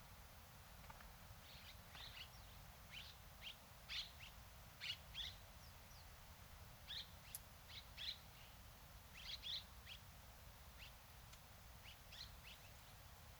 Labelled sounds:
Red-rumped Swallow (Cecropis daurica)
- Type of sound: flight call